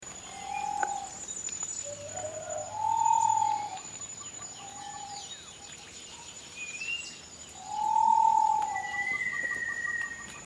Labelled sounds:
Ruddy Pigeon (Patagioenas subvinacea)
- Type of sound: song
- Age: adult
- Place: Rio Silanche Road, Pichincha, Ecuador
- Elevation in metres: 380
- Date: 2020-02-22 09:00